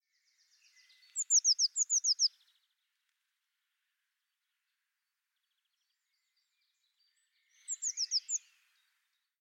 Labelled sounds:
Eurasian Blue Tit (Cyanistes caeruleus)
- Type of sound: call
- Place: Pinneberg (near Elmshorn), Schleswig-Holstein, Germany
- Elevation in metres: 10
- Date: 2016-04-12 09:00